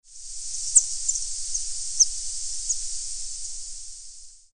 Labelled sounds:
Plumbeous Sierra Finch (Geospizopsis unicolor)
- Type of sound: song
- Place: PN Quebrada del Condorito, Cordoba, Argentina
- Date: 2007-05-31